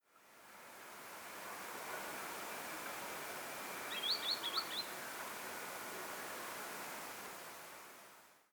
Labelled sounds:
Green Sandpiper (Tringa ochropus)
- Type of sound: nocturnal flight call
- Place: Hoboken, Antwerpen, Vlaanderen, Belgium
- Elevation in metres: 10
- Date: 2020-04-19 00:30